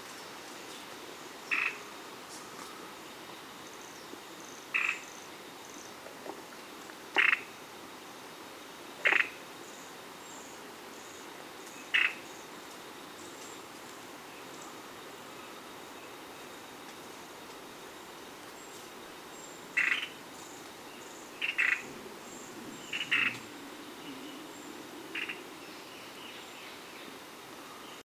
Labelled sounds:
Ochre-faced Tody-Flycatcher (Poecilotriccus plumbeiceps)
- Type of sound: call